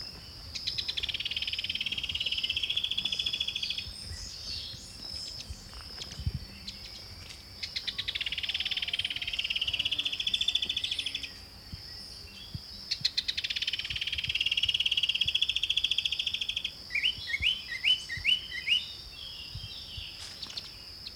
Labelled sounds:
Trilling Gnatwren (Ramphocaenus melanurus)
- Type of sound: song